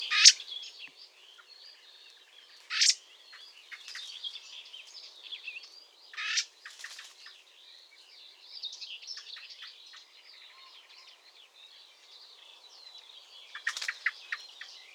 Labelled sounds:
Common Blackbird (Turdus merula)
- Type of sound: aberrant, call
- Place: Davron, Yvelines, Île-de-France, France
- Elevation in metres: 110
- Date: 2020-04-25 07:00